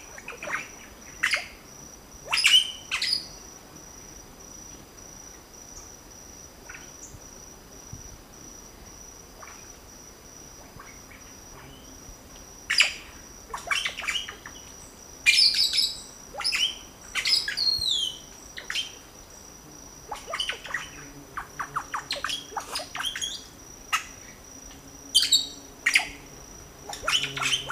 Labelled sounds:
Red-bellied Grackle (Hypopyrrhus pyrohypogaster)
- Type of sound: call